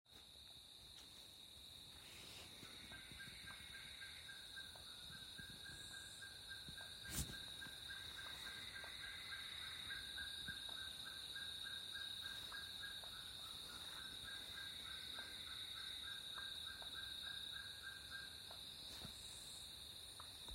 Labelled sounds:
Pale-vented Bush-hen (Amaurornis moluccana)
- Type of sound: call
- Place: Nimbin, Lismore City Council, New South Wales, Australia
- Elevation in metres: 80
- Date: 2022-12-27 22:30
- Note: Raw recording. Semi-rural, pasture, creeks, livestock, sparse human habitation